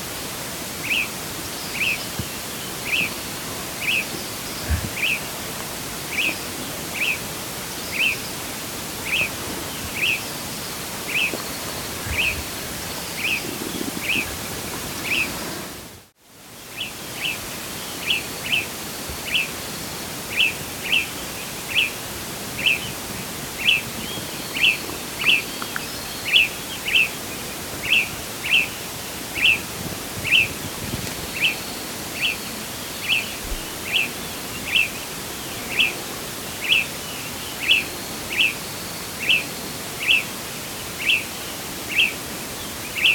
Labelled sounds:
Chilean Elaenia (Elaenia chilensis)
- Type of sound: dawnsong